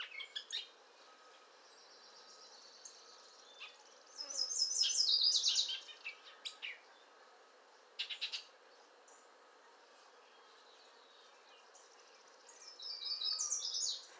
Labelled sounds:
Bullock's Oriole (Icterus bullockii)